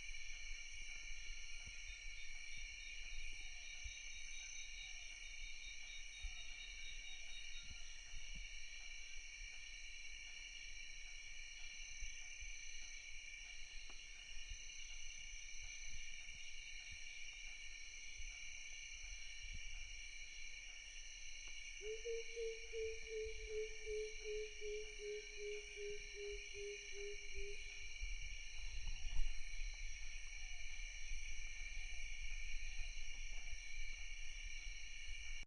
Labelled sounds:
Black-throated Coucal (Centropus leucogaster)
- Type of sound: song